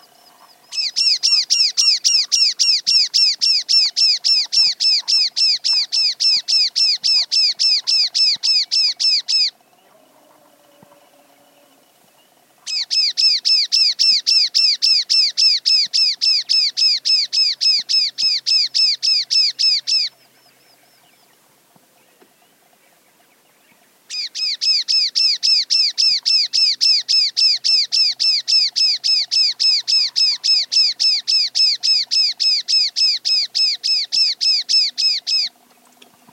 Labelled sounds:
Rufous-eared Warbler (Malcorus pectoralis)
- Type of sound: call
- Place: Klerksdorp, Southern DC, North West, South Africa
- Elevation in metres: 1500
- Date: 2018-09-04 06:30
- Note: Only cut off some mike noise at beginning. In scree vegetation against slope